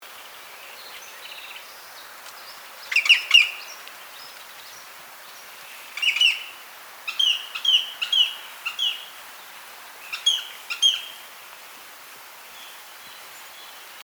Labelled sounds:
Chilean Flicker (Colaptes pitius)
- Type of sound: call
- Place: Cascadas Nivinco, Los Lagos, Neuquén, Argentina
- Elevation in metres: 900
- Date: 2019-01-13 11:00
- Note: multiple individuals, possible family group, about 30-40ft away in Nothofagus forest